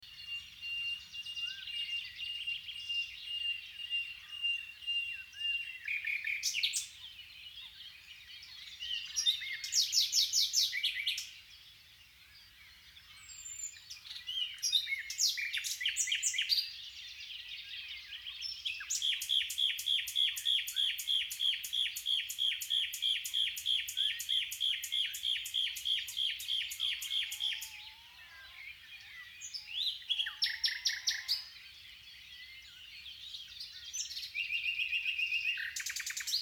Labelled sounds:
Common Nightingale (Luscinia megarhynchos)
- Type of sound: song
- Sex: male
- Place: Joyeux, Ain, Auvergne-Rhône-Alpes, France
- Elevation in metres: 280
- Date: 2017-05-06 05:30
- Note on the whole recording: Chanteur caché dans un bosquet près d'un étang au levé du jour